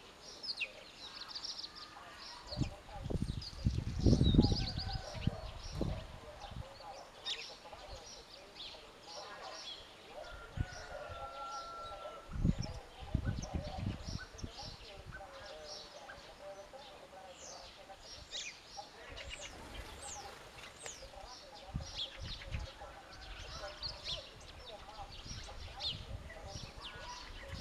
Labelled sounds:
Eurasian Tree Sparrow (Passer montanus)